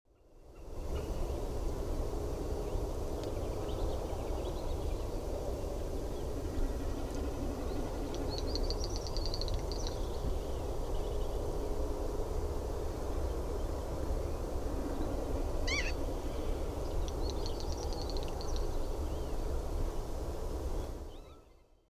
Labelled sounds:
Great Snipe (Gallinago media)
- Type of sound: song
- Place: Uppsala, Uppsala County, Sweden
- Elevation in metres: 10
- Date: 2022-05-07 22:00
- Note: 00:07, 00:16